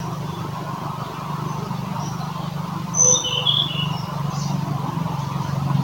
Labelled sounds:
Blue-throated Blue Flycatcher (Cyornis rubeculoides)
- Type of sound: call, song
- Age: adult
- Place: Alagarmalai R.F., Madurai, Tamil Nadu, India
- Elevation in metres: 360
- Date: 2021-11-14 16:00